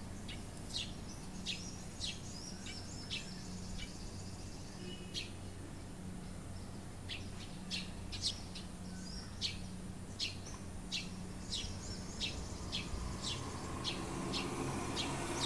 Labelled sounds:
Eurasian Tree Sparrow (Passer montanus)